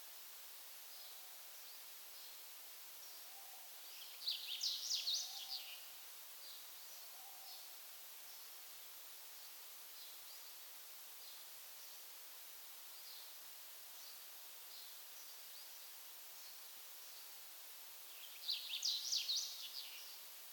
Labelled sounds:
Striolated Bunting (Emberiza striolata)
- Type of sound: song